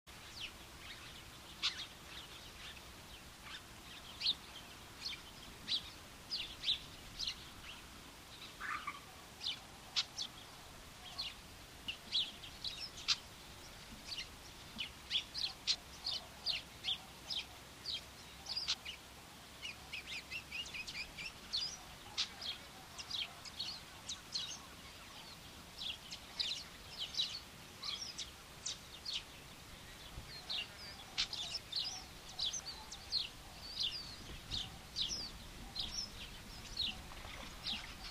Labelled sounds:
Eurasian Reed Warbler (Acrocephalus scirpaceus)
- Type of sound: call
- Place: brazo del este, sevilla, andalucía, Spain
- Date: 2015-10-10